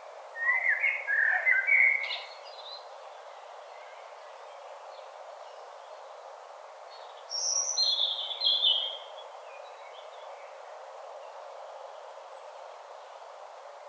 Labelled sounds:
European Robin (Erithacus rubecula)
- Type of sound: song